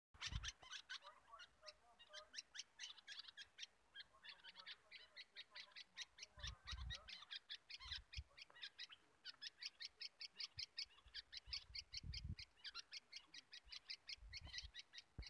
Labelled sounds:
Dark-capped Bulbul (Pycnonotus tricolor)
- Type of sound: alarm call
- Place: kwakilusu, oloitoktok, Kenya
- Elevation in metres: 1400
- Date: 2017-07-04 08:45